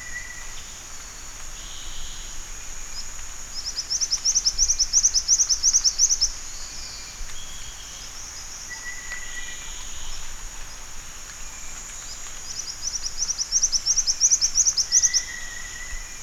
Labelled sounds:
Bar-winged Flycatcher-shrike (Hemipus picatus)
- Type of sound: song